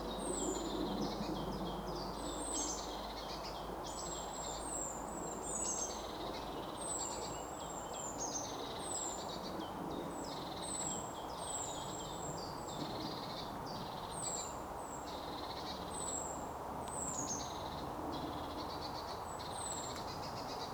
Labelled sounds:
Common Blackbird (Turdus merula)
- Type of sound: alarm to A. nisus